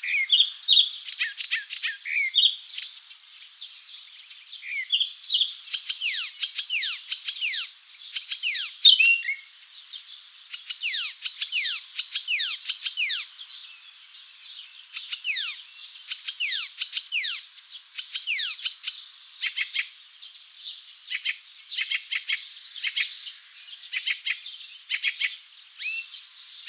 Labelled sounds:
Icterine Warbler (Hippolais icterina)